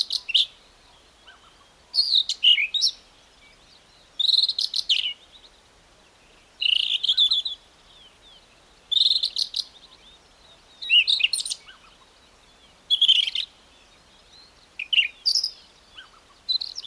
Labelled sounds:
Rufous-tailed Scrub Robin (Cercotrichas galactotes)
- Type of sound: song